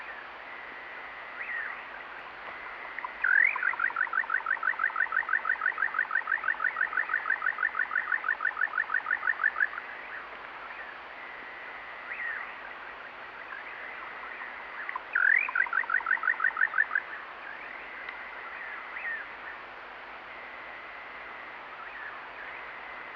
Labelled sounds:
Little Nightjar (Setopagis parvula)
- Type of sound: song
- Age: adult
- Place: Est. Francia, General José Ballivián, Departamento del Beni, Bolivia
- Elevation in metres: 170
- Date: 2022-09-12 04:11